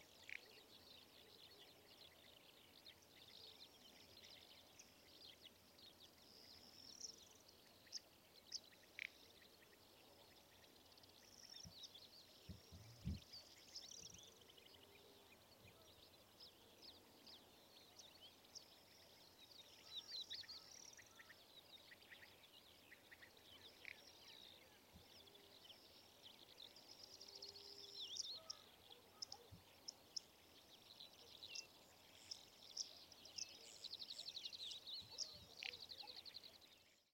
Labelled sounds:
Little Bustard (Tetrax tetrax)
- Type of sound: call